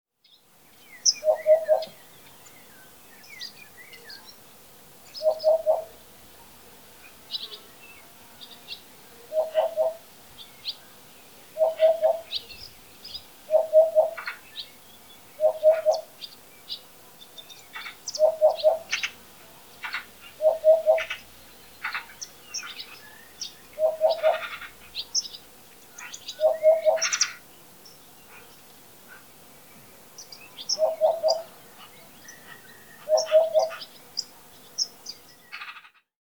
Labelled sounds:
Eurasian Hoopoe (Upupa epops)
- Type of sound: song
- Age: adult
- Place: San Marco dei Cavoti, Benevento, Campania, Italy
- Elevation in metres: 700
- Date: 2022-06-13 13:00